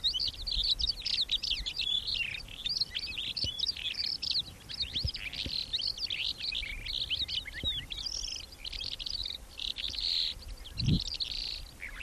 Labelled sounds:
Calandra Lark (Melanocorypha calandra)
- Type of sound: song